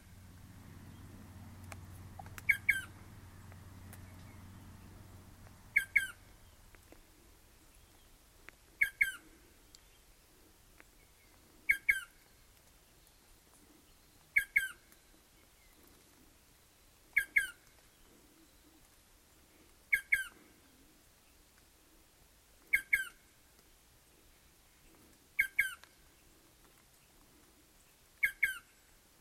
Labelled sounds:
Bolivian Antpitta (Grallaria cochabambae)
- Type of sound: song